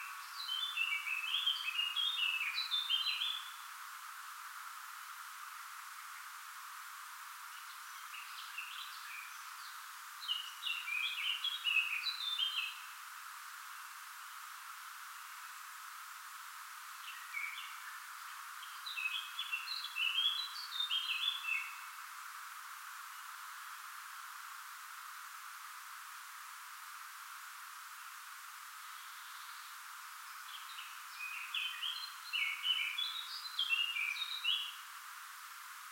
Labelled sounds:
Eurasian Blackcap (Sylvia atricapilla)
- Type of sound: song